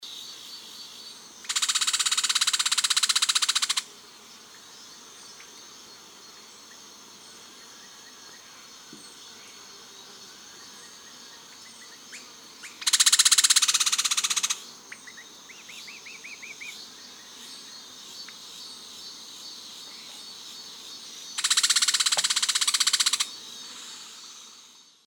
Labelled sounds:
East Amazonian Fire-eye (Pyriglena leuconota)
- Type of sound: call
- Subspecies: pernambucensis
- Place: Estação Ecológica de Murici, Alagoas, Brazil
- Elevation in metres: 550
- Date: 2001-11-11 13:48
- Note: Humid forest. Further calls by bird(s) recorded in XC80264. A faint song can also be heard. This is Call B in our DVD-ROM 'Birds of Brazil'